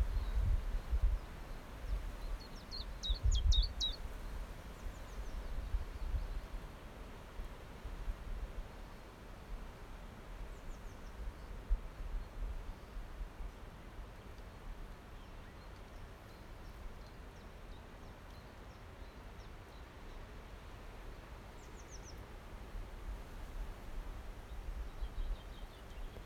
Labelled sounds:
Willow Warbler (Phylloscopus trochilus)